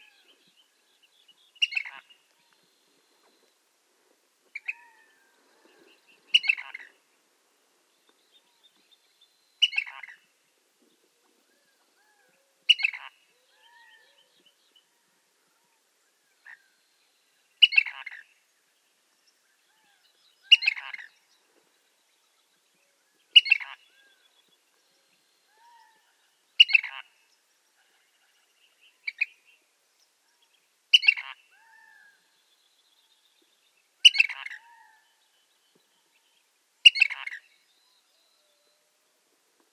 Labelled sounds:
Ash-throated Flycatcher (Myiarchus cinerascens)